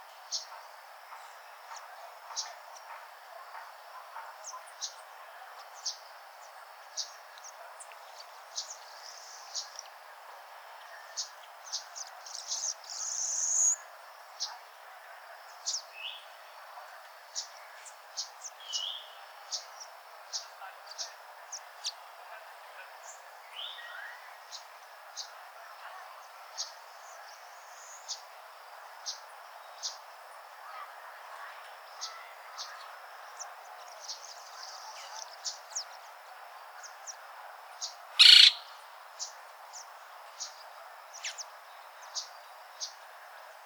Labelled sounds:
Blue-and-white Swallow (Pygochelidon cyanoleuca)